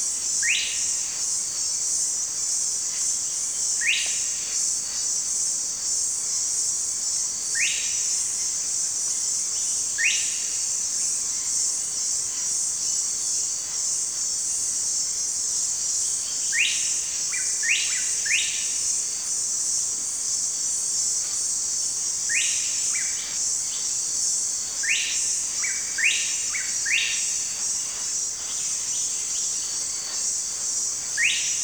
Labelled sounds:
Common Square-tailed Drongo (Dicrurus ludwigii)
- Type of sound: call